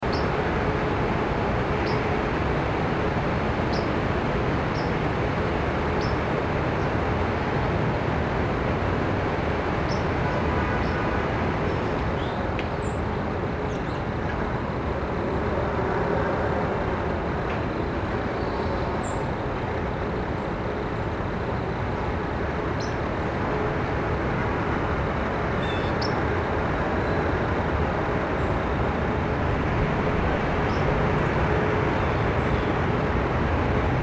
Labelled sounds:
White-throated Sparrow (Zonotrichia albicollis)
- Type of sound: call
- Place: Central Park, New York city, USA, United States
- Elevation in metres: 20
- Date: 2019-10-21 09:45
- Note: Birds calling from bushes beside a track possibly two different species